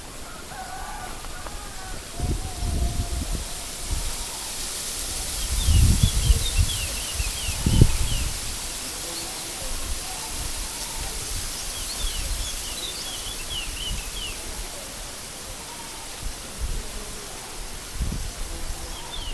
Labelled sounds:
Flame-breasted Sunbird (Cinnyris solaris)
- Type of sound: song